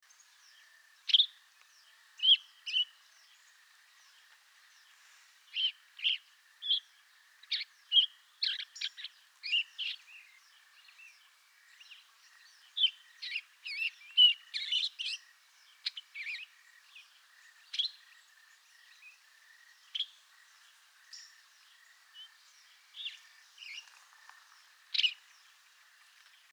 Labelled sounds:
Western Tanager (Piranga ludoviciana)
- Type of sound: call, subsong
- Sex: male
- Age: adult
- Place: Leslie Canyon National Wildlife Refuge, Cochise County, Arizona, United States
- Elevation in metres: 1400
- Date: 2022-09-19 07:52
- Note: subsong and calls from hatch year bird, high in an ash tree, semi-exposed perch 15 m up, taking off at the end